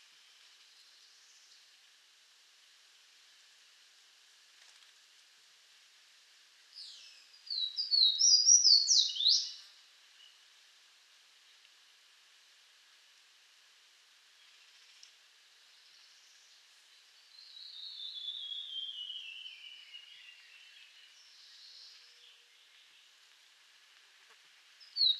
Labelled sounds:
Fan-tailed Warbler (Basileuterus lachrymosus)
- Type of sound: song